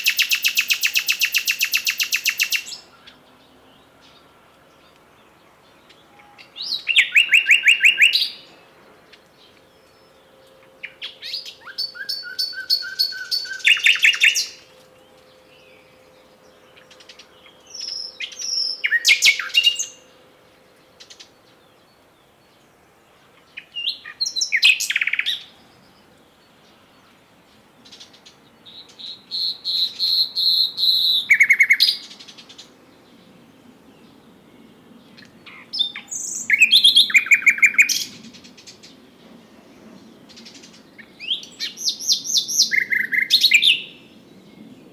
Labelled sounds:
Common Nightingale (Luscinia megarhynchos)
- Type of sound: song